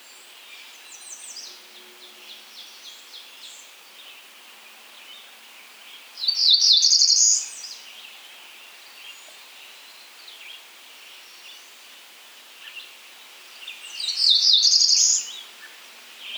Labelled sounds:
Cerulean Warbler (Setophaga cerulea)
- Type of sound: song